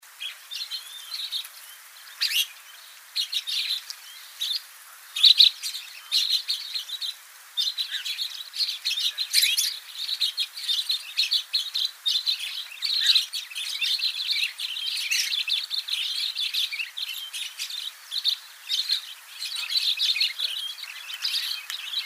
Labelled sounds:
African Crimson-winged Finch (Rhodopechys alienus)
- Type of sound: call
- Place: Oukaimeden, Morocco
- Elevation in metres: 2600
- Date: 2011-04-12
- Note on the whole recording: feeding flock of ca 30 birds